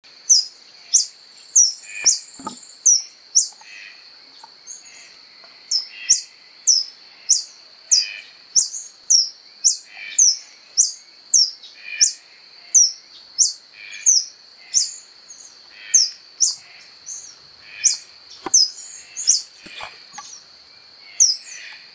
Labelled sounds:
Scale-throated Hermit (Phaethornis eurynome)
- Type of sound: song
- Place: Trilha dos Tucanos, Tapirai, São Paulo, Brazil
- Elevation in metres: 750
- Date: 2018-09-08 17:03